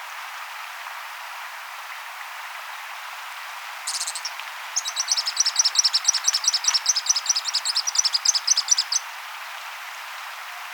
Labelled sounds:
Plain-mantled Tit-Spinetail (Leptasthenura aegithaloides)
- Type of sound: song